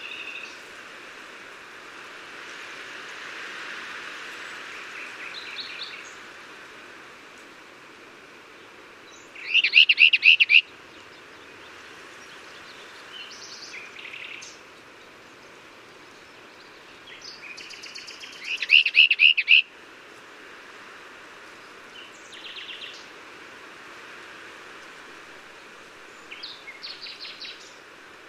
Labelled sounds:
Western Orphean Warbler (Curruca hortensis)
- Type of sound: song